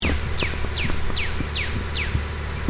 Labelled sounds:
Red-eyed Puffback (Dryoscopus senegalensis)
- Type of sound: call
- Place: Lobeke National Park, Headquarters, Mambele, Cameroon
- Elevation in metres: 550
- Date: 2019-03-12 08:00
- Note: Male heard on forest edge, probably from understory, in front of the WWF office. I#m not sure about the distance, perhaps 15 meters?. Noise background